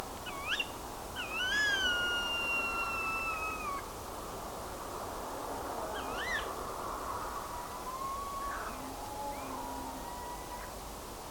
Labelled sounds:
Tawny Owl (Strix aluco)
- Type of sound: call
- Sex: female
- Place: bernissart, Belgium
- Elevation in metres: 20
- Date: 2020-08-31 23:00
- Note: Sound trap EM172 + ZOOM H5. Noisy due to traffic. +10dB HP Filter 1000Hz, -6dB